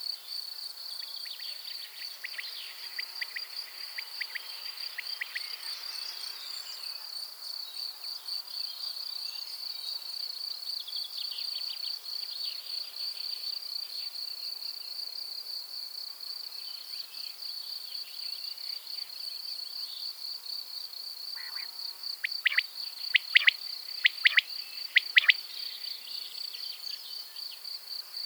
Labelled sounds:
Common Quail (Coturnix coturnix)
- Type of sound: song